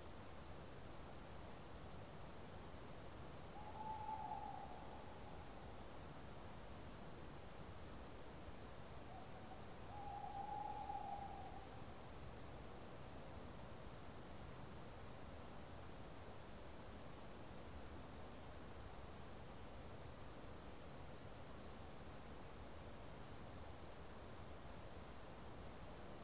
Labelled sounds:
Tawny Owl (Strix aluco)
- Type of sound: song